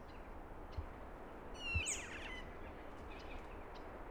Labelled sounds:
Black-faced Cuckooshrike (Coracina novaehollandiae)
- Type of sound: call
- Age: adult
- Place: Neck Reserve Camping Area (near South Bruny), Kingborough Council, Tasmania, Australia
- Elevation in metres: 0
- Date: 2023-09-19 07:30
- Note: Brief recording of typical call. Call not modified aside from increased gain when exporting